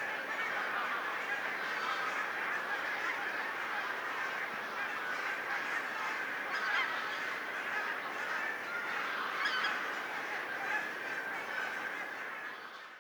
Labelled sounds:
Greater White-fronted Goose (Anser albifrons)
- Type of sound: call